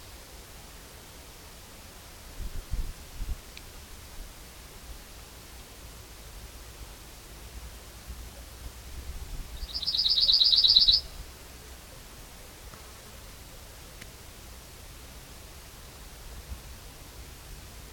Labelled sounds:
Cirl Bunting (Emberiza cirlus)
- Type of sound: song